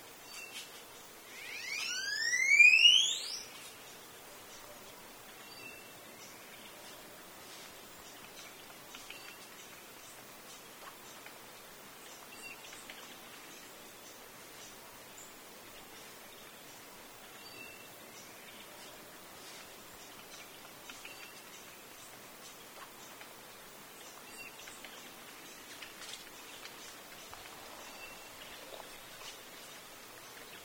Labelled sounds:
Highland Guan (Penelopina nigra)
- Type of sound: song
- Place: Paraiso Azul, Guatemala
- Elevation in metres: 1700
- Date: 2011-02-08 10:00
- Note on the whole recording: Pine-oak woodland